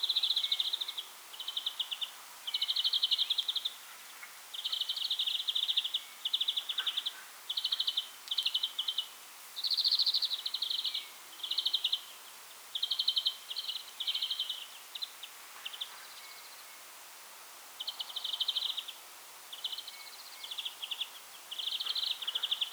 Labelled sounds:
European Greenfinch (Chloris chloris)
- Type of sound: song